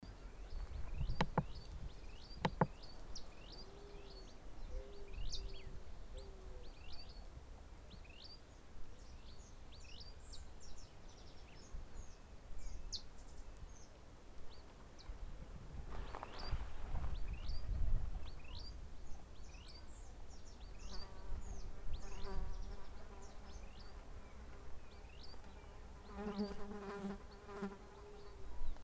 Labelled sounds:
Scarlet Flycatcher (Pyrocephalus rubinus)
- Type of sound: song
- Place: Reserva Pedro Luro, Toay, La Pampa, Argentina
- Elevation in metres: 70
- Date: 2011-11-13